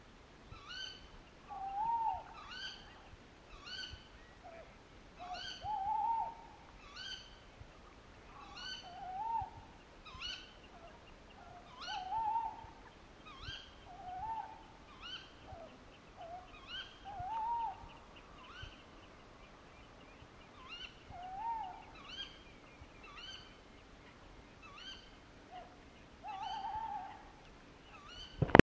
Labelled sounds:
Tawny Owl (Strix aluco)